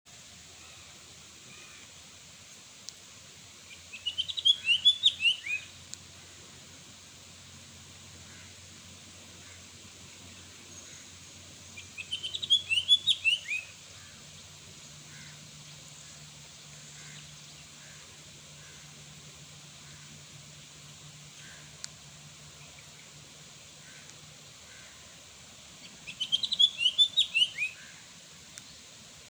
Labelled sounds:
Black-headed Cuckooshrike (Lalage melanoptera)
- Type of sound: call
- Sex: male
- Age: adult
- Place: My House, Ranvi, Ratnagiri, Maharashtra, India
- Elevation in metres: 130
- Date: 2022-07-08 05:00
- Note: A male perched on the top of mid sized tree